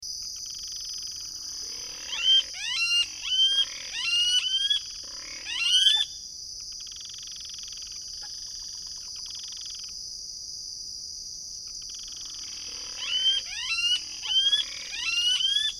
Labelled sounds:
Blackish Rail (Pardirallus nigricans)
- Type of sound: song
- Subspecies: nigricans
- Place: Poções, State of Bahia, Brazil
- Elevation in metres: 750
- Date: 2023-04-30 17:14